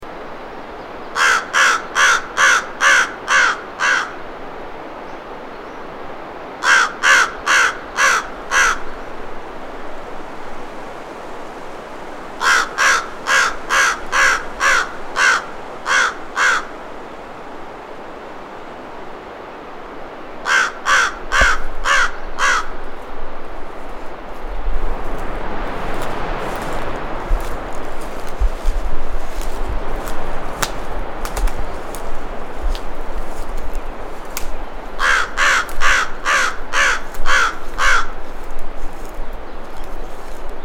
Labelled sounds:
American Crow (Corvus brachyrhynchos)
- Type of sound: call
- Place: Nature Conservancy South Fork Preserve, San Miguel County, Colorado, United States
- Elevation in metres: 2500
- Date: 2014-06-25 06:24